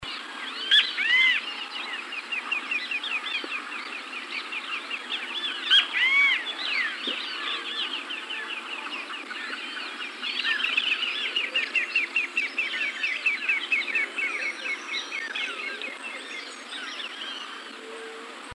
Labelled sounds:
Caribbean Hornero (Furnarius longirostris)
- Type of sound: song
- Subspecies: endoecus
- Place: Cienaga del Convento (Parque Crocodilia), Vereda El Puerto, Sabanagrande, Atlantico, Colombia
- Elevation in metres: 2
- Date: 2001-05-13 17:00